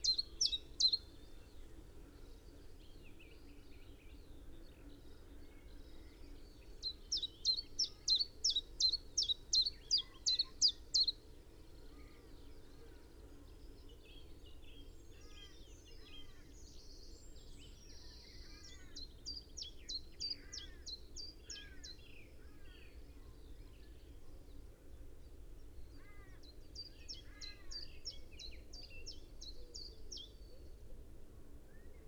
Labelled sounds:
Common Chiffchaff (Phylloscopus collybita)
- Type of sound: song